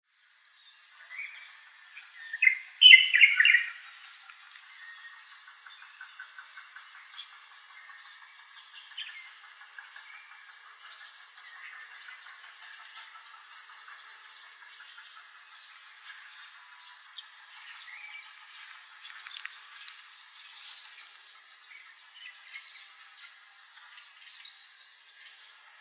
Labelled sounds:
Eyebrowed Thrush (Turdus obscurus)
- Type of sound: alarm call, call
- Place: Cape Nanhui, China
- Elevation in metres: 0
- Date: 2020-05-13 08:30